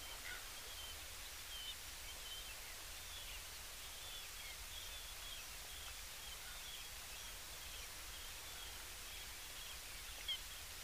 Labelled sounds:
Slender-billed Gull (Chroicocephalus genei)